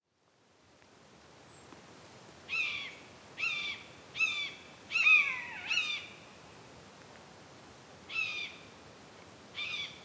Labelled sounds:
Common Buzzard (Buteo buteo)
- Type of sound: begging call, call, flight call
- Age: juvenile
- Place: Naturpark Stromberg-Heuchelberg, Baden-Württemberg, Germany
- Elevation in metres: 320
- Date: 2017-07-03 16:41
- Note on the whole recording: Same two Buzzards as XC438490 and XC438525. First, juv. still perched, then both in flight. Juv. returns, adult now perched a bit more distant. Mixed forest. High-pass filter 75 Hz 48 dB, 400 Hz 6 dB